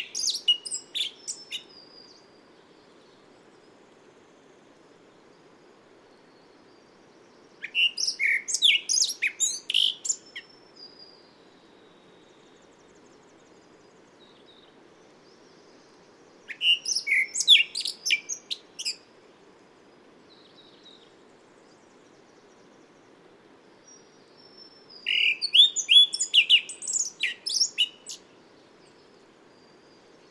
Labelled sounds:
Himalayan Thrush (Zoothera salimalii)
- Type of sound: song